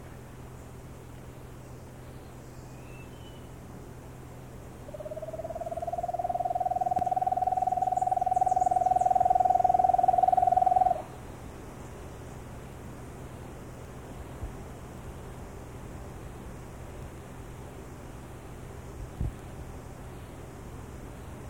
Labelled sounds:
Undulated Antpitta (Grallaria squamigera)
- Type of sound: song
- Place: Sumaco Camp 2, Orellana Province, Ecuador
- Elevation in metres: 2500
- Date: 2003-11-16 08:30